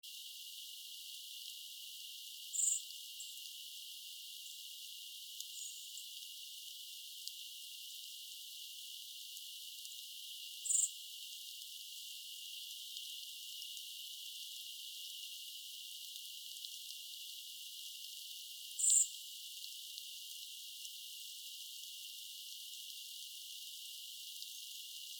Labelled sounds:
Common Blackbird (Turdus merula)
- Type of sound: flight call
- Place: Elbrusskiy rayon, Kabardino-Balkarskaya Republits, Russian Federation
- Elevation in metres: 1500
- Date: 2016-10-13 10:00